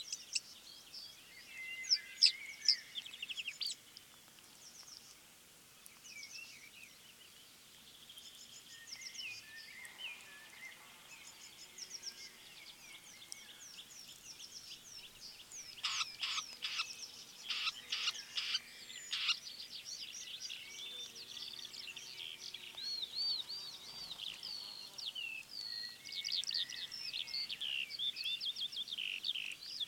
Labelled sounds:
Red-backed Shrike (Lanius collurio)